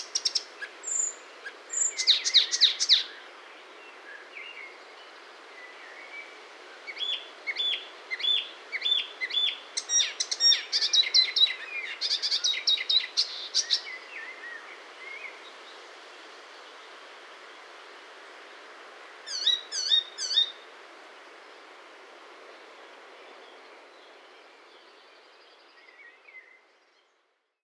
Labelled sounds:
Icterine Warbler (Hippolais icterina)